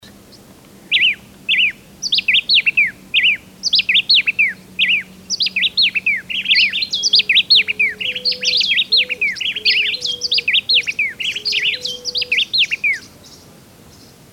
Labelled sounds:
Superciliated Wren (Cantorchilus superciliaris)
- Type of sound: song
- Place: Guayas: 2.3 km E Pacoa, Ecuador
- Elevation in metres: 70
- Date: 2021-08-23 07:13